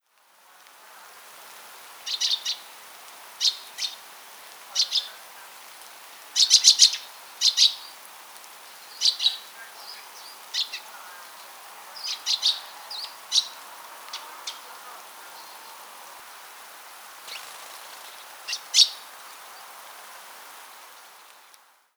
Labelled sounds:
Eurasian Tree Sparrow (Passer montanus)
- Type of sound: call
- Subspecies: montanus
- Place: Järveküla, Tarvastu Parish, Viljandi County, Estonia
- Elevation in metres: 50
- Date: 2020-12-31 13:30
- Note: Chet and slie calls. HPF NR